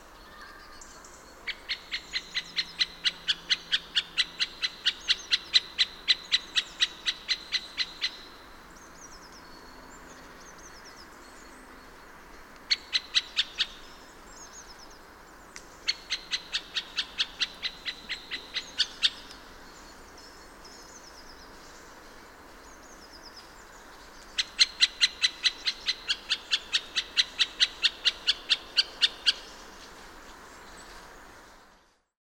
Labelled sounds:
Middle Spotted Woodpecker (Dendrocoptes medius)
- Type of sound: call